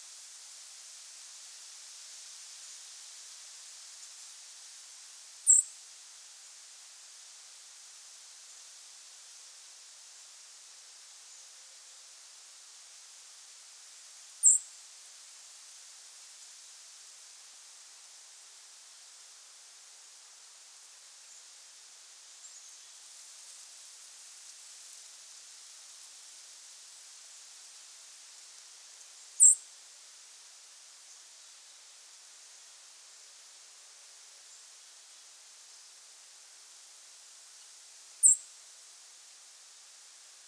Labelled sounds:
White-throated Sparrow (Zonotrichia albicollis)
- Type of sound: flight call